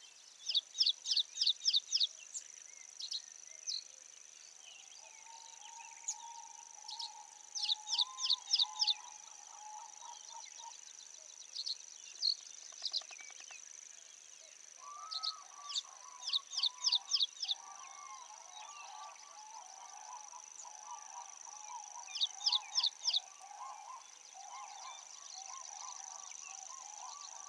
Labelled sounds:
Common Crane (Grus grus)
- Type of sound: duet